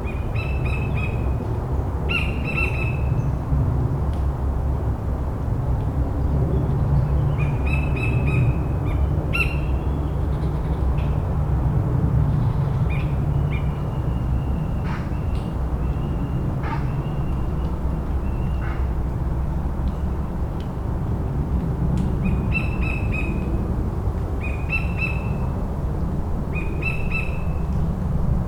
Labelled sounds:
Torresian Kingfisher (Todiramphus sordidus)
- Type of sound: call